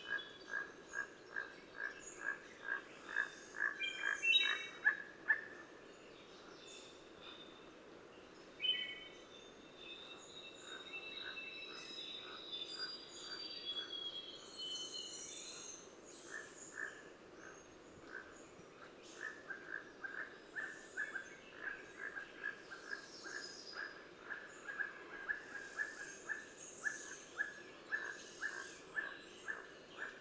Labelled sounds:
Emerald Toucanet (Aulacorhynchus prasinus)
- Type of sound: call